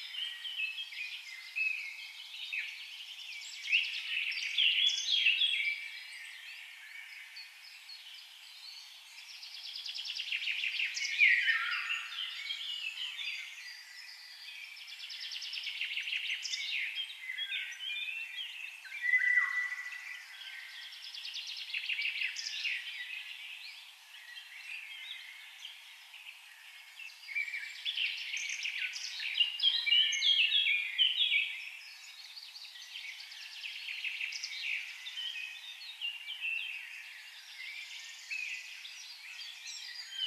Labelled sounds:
Eurasian Golden Oriole (Oriolus oriolus)
- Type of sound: song